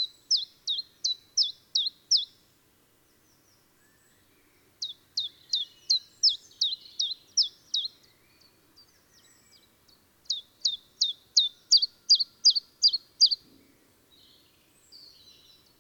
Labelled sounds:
Common Chiffchaff (Phylloscopus collybita)
- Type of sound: song